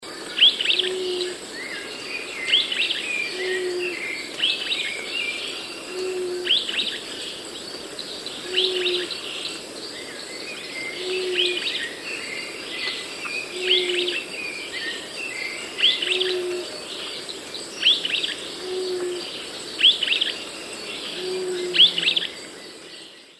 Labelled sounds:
Ruddy Quail-Dove (Geotrygon montana)
- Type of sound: song
- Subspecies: montana
- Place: Ubatuba, SP. Fazenda Angelim, Brazil
- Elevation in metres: 30
- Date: 2004-10-25 05:20
- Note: Lowland forest and secondary growth. 90% certain of ID